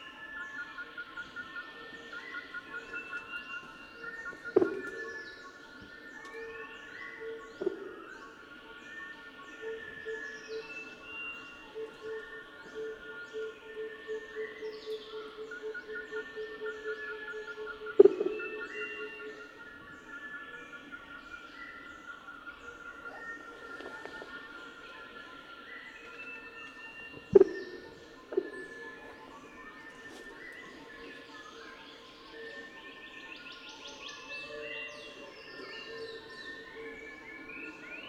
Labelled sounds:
Green-breasted Pitta (Pitta reichenowi)
- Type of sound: display